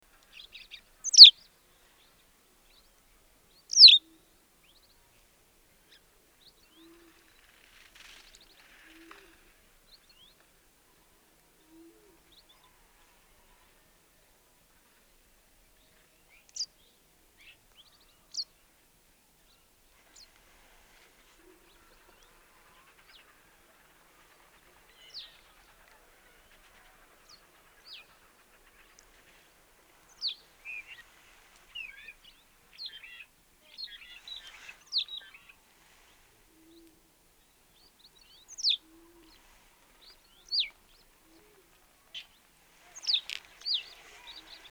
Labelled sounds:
Long-billed Pipit (Anthus similis)
- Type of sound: call
- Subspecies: hararensis
- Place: Gemessa Gedel, Ethiopia
- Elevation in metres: 3200
- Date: 2014-12-21 07:40
- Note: calls from a bird on the ground on a small grassy bench along a steep cliff